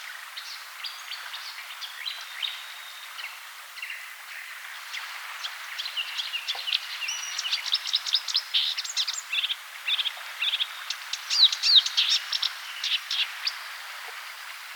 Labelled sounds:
Marsh Warbler (Acrocephalus palustris)
- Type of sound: song